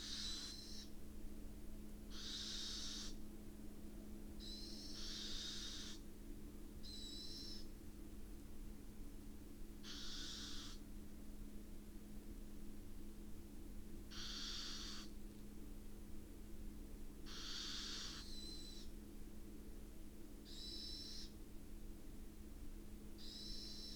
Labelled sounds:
Little Owl (Athene noctua)
- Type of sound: call